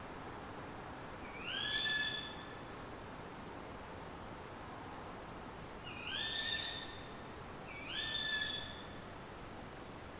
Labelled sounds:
Tawny Owl (Strix aluco)
- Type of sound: call
- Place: Great Britain (near London), Greater London, England, United Kingdom
- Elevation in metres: 70
- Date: 2020-11-23 02:00